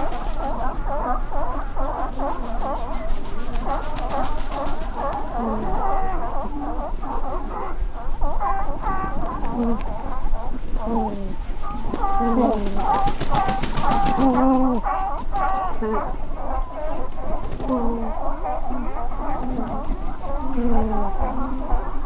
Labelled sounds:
Pelagic Cormorant (Urile pelagicus)
- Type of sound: call